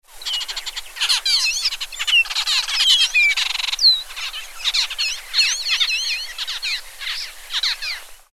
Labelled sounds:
Austral Blackbird (Curaeus curaeus)
- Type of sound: song
- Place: Villa Pehuenia, Alumine, Nuequen, Argentina
- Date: 2005-01-19